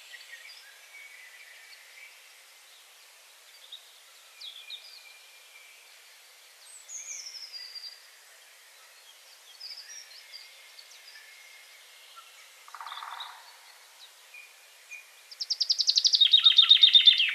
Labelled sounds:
Common Chaffinch (Fringilla coelebs)
- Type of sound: song